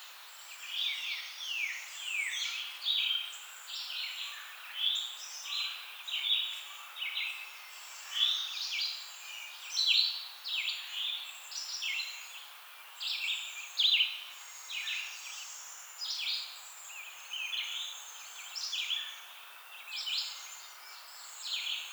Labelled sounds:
Red-eyed Vireo (Vireo olivaceus)
- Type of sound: song
- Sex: male
- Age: adult
- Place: George Washington NF, Indian Grave Ridge, Area, Page County, Virginia, United States
- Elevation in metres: 260
- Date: 2023-05-16 14:13